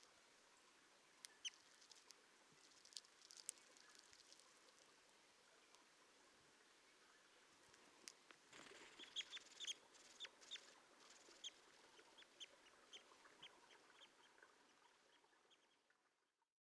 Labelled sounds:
Red Crossbill (Loxia curvirostra)
- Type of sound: flight call